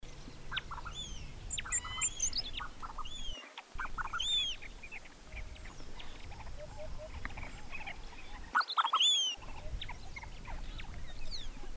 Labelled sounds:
Black-faced Sandgrouse (Pterocles decoratus)
- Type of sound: flight call
- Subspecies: ellenbecki
- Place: Buffalo Springs NP, Kenya
- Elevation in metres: 900
- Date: 2018-11-16 07:38